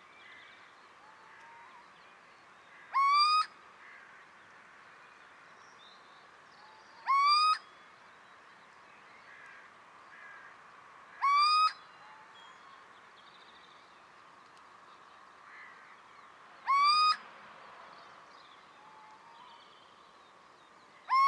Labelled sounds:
Little Owl (Athene noctua)